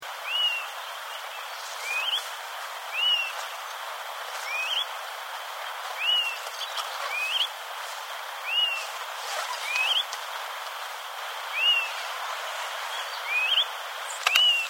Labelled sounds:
Smoke-colored Pewee (Contopus fumigatus)
- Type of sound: song
- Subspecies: fumigatus
- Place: Cotapata, down in the valley, La Paz, Bolivia
- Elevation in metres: 1800
- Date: 1997-09-12 6:00
- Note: At 1865 m. At dawn